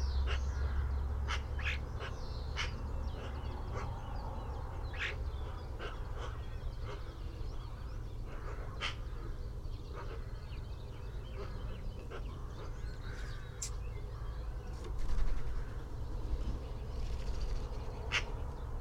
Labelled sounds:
Eurasian Magpie (Pica pica)
- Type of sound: call